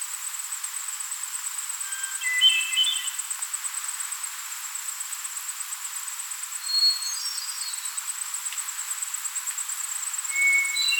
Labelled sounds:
Hermit Thrush (Catharus guttatus)
- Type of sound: song